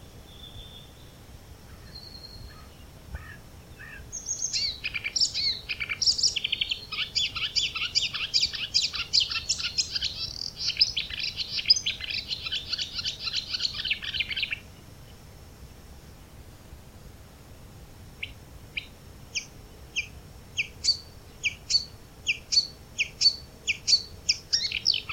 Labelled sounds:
Marsh Warbler (Acrocephalus palustris)
- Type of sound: song